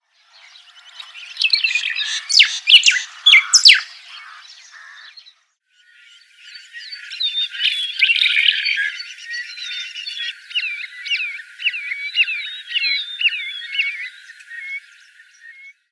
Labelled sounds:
Red-breasted Swallow (Cecropis semirufa)
- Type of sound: song
- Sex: female, male
- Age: adult
- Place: City of Matlosana (near Klerksdorp), Southern DC, North West, South Africa
- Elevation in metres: 1400
- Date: 2020-11-03 06:30
- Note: Two recordings of same birds perched above road culvert where there was possibly a nest. Recordings combined. At 10.5 seconds there are repeated calls which are possibly also from these birds